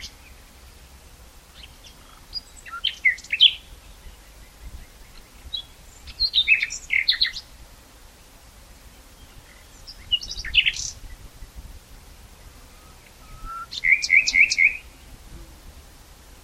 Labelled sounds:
Common Nightingale (Luscinia megarhynchos)
- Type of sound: song